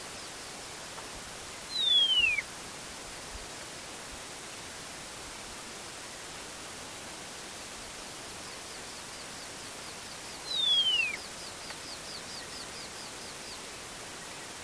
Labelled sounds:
Karoo Long-billed Lark (Certhilauda subcoronata)
- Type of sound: call
- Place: Graaff-Reinet, Western District, Eastern Cape, South Africa
- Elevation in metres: 900
- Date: 2017-09-19 08:30